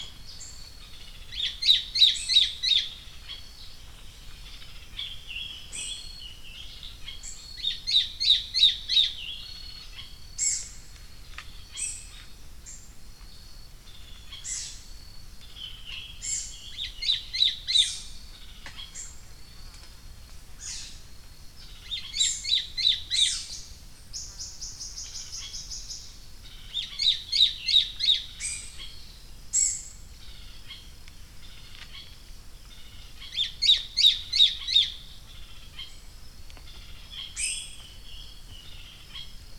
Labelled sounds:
Orange-eyed Thornbird (Phacellodomus erythrophthalmus)
- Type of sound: ID certainty 100%. (Archiv. tape 322 side B track 5 seq. A)